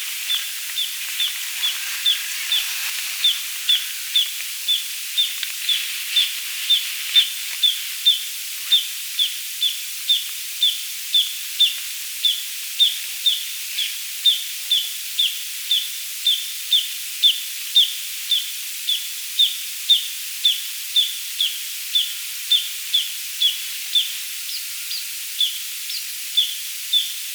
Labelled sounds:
White-tailed Nuthatch (Sitta himalayensis)
- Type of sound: call
- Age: adult
- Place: Dirang, India
- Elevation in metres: 2900
- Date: 2024-02-17 09:00